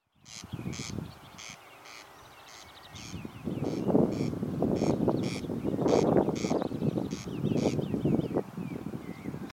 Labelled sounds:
Corn Crake (Crex crex)
- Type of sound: song
- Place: Kalmar, Kalmar, Kalmar län, Sweden
- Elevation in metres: 0
- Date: 2017-06-05 20:30